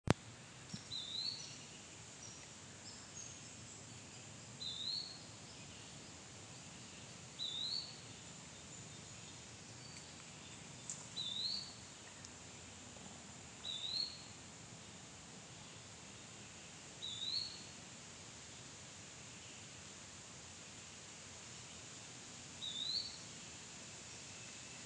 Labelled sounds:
Eastern Wood Pewee (Contopus virens)
- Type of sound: song
- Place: Millbury, Worcester, Massachusetts, United States
- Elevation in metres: 180
- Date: 2013-06-08 13:00
- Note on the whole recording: Not it's standard two note call where both notes are clearly defined. More like its combine PeeEEEE song. Natural vocalizations, no playback used. Mixed woodland habitat, calling from high in the tree tops